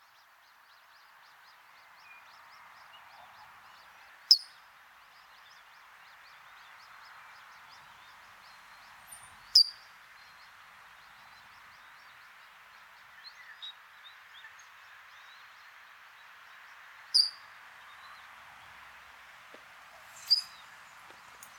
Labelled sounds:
Eurasian Coot (Fulica atra)
- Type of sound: alarm call
- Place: Arrondissement de Grenoble (near Jarrie), Isère, Auvergne-Rhône-Alpes, France
- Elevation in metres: 380
- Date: 2022-05-03 08:00